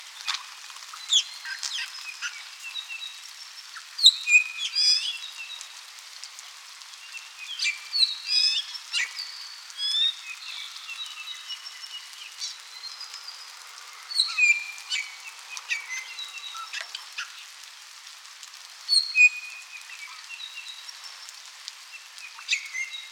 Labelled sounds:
Iiwi (Drepanis coccinea)
- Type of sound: song
- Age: adult
- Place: Maui (near Kula), Maui County, Hawaii, United States
- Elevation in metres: 2100
- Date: 2019-10-10 16:28